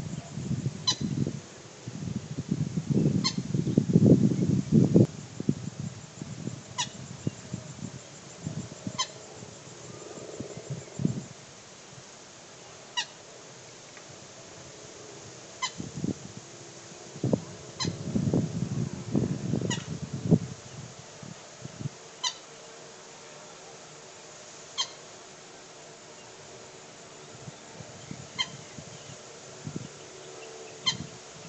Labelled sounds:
Common Gallinule (Gallinula galeata)
- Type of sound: call